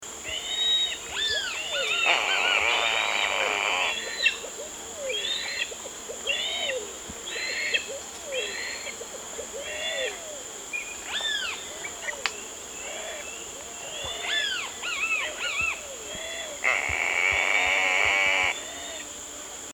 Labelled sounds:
Black-collared Hawk (Busarellus nigricollis)
- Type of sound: call
- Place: Amajari, State of Roraima, Brazil
- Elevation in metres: 130
- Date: 2019-01-26 07:30